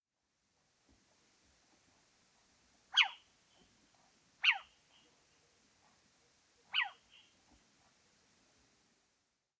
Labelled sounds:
Little Owl (Athene noctua)
- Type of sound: call
- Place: Myangad, Khovd, Mongolia
- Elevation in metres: 1700
- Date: 2018-09-24 23:00
- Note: Unattanded nocturnal recording session